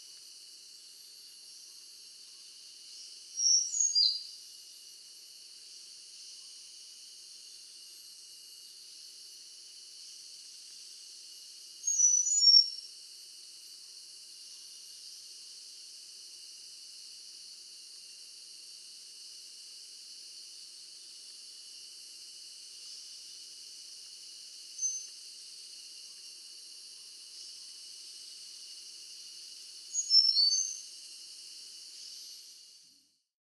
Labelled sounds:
Rufous-chested Flycatcher (Ficedula dumetoria)
- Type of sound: song